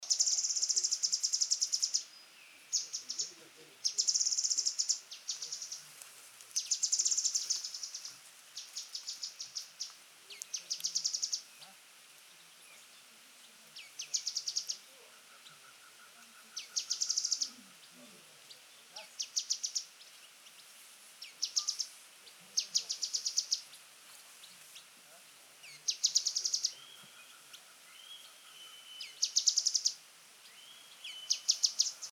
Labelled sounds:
Grey-headed Canary-flycatcher (Culicicapa ceylonensis)
- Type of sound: call
- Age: adult
- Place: Yingjiang, Hornbill Valley, Yunnan Sheng, China
- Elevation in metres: 700
- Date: 2017-01-02 07:53